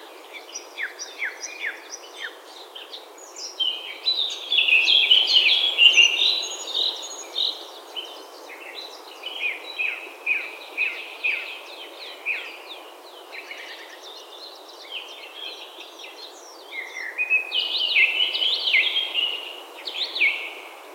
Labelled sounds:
Song Thrush (Turdus philomelos)
- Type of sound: song